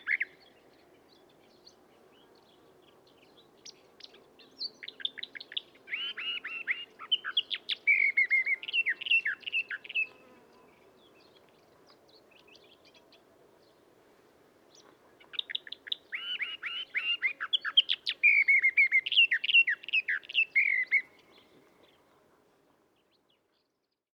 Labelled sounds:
Eastern Orphean Warbler (Curruca crassirostris)
- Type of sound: song